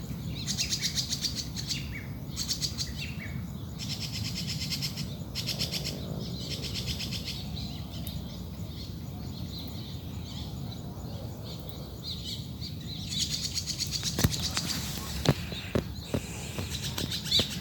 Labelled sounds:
White-gaped Honeyeater (Stomiopera unicolor)
- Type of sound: song
- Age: adult
- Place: Charles Darwin University, Darwin Municipality, Northern Territory, Australia
- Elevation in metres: 10
- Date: 2021-05-19 18:40
- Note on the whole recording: pre-roosting call made on dusk; calls given from dark recesses of trees in a small patch of monsoon forest